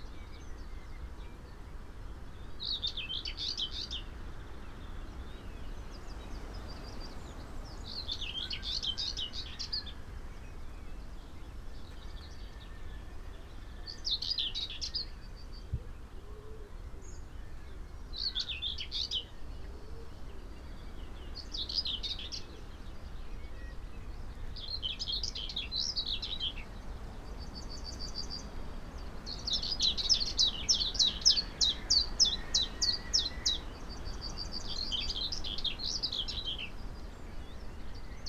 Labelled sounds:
Common Chiffchaff (Phylloscopus collybita)